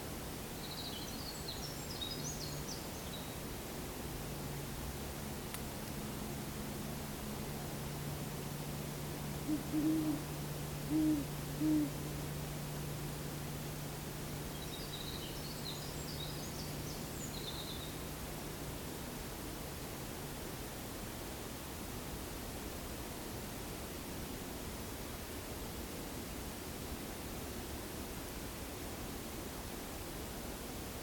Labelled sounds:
Winter Wren (Troglodytes hiemalis)
- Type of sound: song